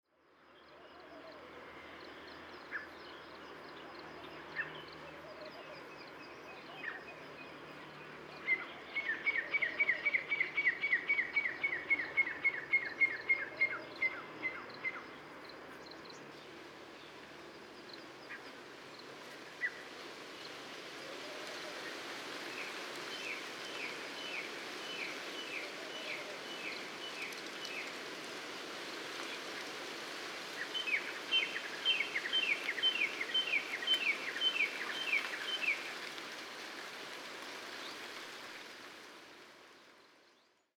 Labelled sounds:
Grey Francolin (Ortygornis pondicerianus)
- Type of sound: song
- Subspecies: mecranensis
- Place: Minab, Hormozgan Province, Iran
- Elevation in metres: 40
- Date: 2017-04-10 16:30